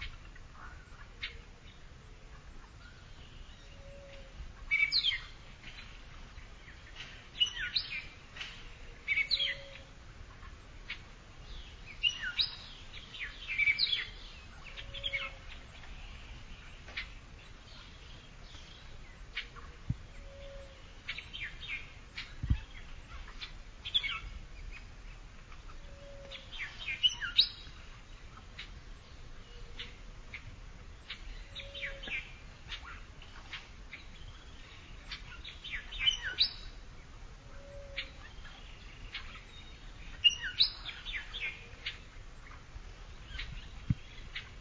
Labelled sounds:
Velvet-fronted Grackle (Lampropsar tanagrinus)